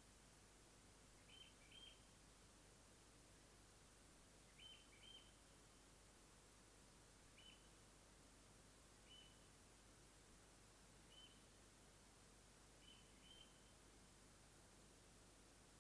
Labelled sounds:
Eurasian Oystercatcher (Haematopus ostralegus)